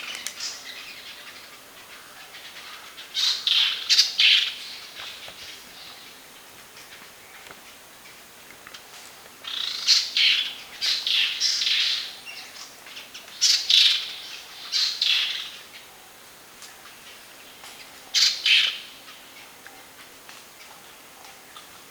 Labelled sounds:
Pin-striped Tit-Babbler (Mixornis gularis)
- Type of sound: call